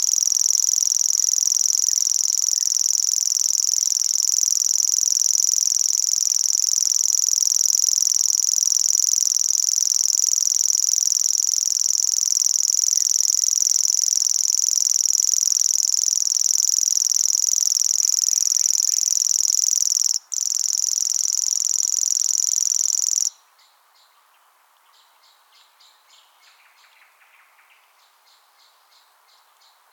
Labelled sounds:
Common Grasshopper Warbler (Locustella naevia)
- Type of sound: song